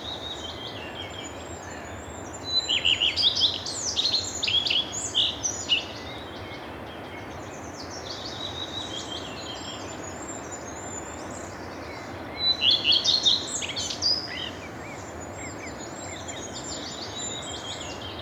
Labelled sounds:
Common Redstart (Phoenicurus phoenicurus)
- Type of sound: song